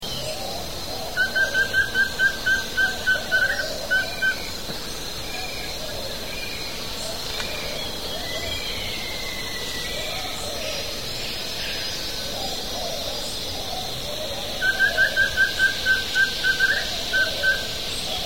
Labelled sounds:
Wing-barred Piprites (Piprites chloris)
- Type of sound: song
- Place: Serranía Bala, Pilón Lajas Biosphere Reserve, Beni, Bolivia
- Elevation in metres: 350
- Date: 1996-10-09 7:39